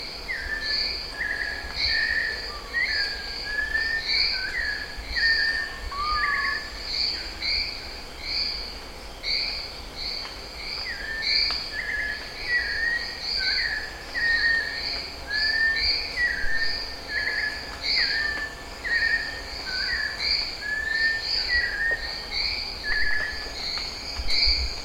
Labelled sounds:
White-necked Thrush (Turdus albicollis)
- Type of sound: song
- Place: Pacajá, Pará, Brazil
- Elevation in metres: 170
- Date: 2018-01-16 07:30